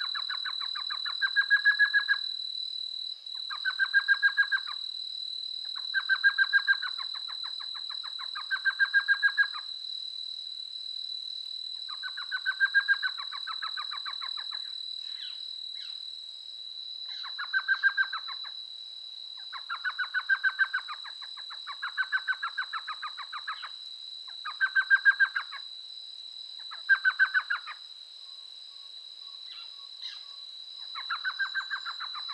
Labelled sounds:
Elf Owl (Micrathene whitneyi)